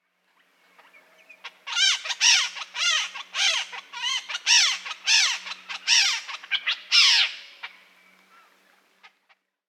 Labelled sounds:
White-browed Babbler (Pomatostomus superciliosus)
- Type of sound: call
- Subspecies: ashbyi
- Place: Tomingley Rd, Dryandra Woodland, Western Australia, Australia
- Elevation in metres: 340
- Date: 2017-07-31 07:30